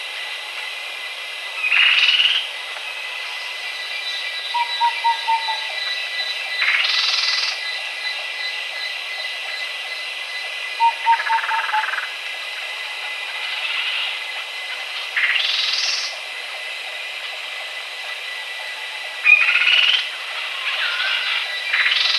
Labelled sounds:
Chestnut-winged Babbler (Cyanoderma erythropterum)